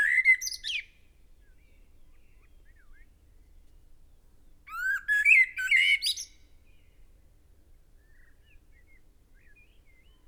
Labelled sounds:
Common Blackbird (Turdus merula)
- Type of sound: song